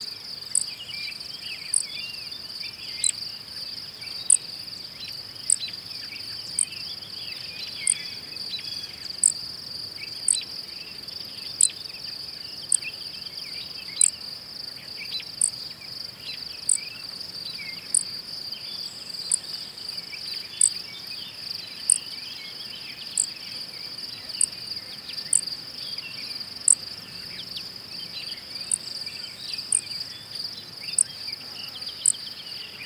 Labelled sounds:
Grasshopper Sparrow (Ammodramus savannarum)
- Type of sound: call
- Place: Grey Cloud Dunes SNA, Washington, Minnesota, United States
- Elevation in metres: 220
- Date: 2011-06-18 07:37
- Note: Calling from a tall forb in sandy tallgrass prairie